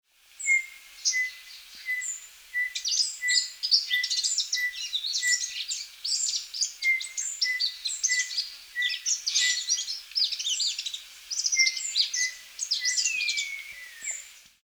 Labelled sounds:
White-tailed Blue Flycatcher (Elminia albicauda)
- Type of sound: song
- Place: North Swaka Forest Reserve, Mkushi, Central Province, Zambia
- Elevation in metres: 1200
- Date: 2020-05-27